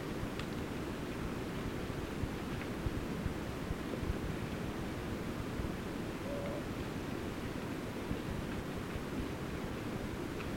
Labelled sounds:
Rufous-banded Owl (Strix albitarsis)
- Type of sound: single hoots